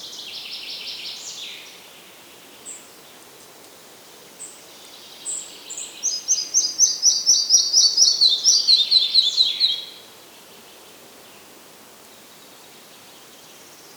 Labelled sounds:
Red-breasted Flycatcher (Ficedula parva)